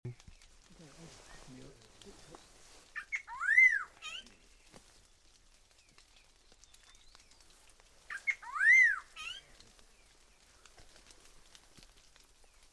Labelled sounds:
Great Parrotbill (Conostoma aemodium)
- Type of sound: song
- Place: near summit, Emei Shan, Sichuan, China
- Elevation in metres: 2400
- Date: 2016-06-10 08:30
- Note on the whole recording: Crackling sounds in background represent raindrops